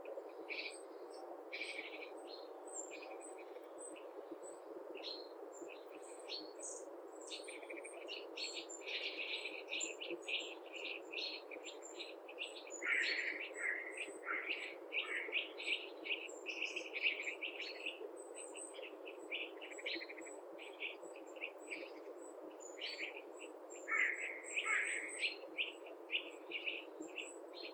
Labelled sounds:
Great Tit (Parus major)